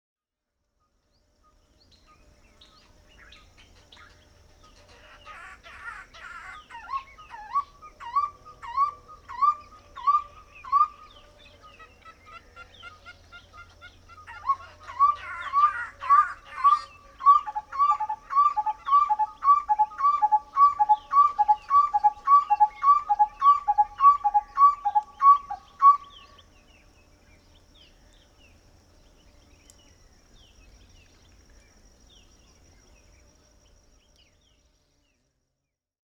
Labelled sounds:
Black-collared Barbet (Lybius torquatus)
- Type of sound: duet, song
- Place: Kafue National Park, Zambia
- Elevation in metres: 1100
- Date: 2023-08-23 07:30